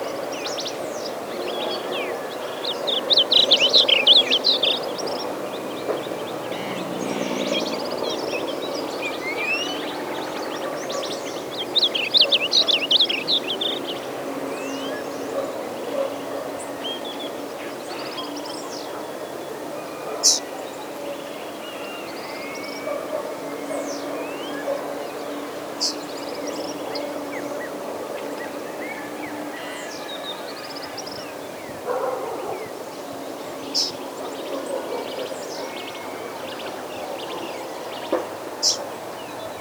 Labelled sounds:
Blue Grosbeak (Passerina caerulea)
- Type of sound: call, song
- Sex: male
- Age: adult
- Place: San Juan, Santa Bárbara, Heredia, Costa Rica
- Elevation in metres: 1100
- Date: 2024-02-17 06:30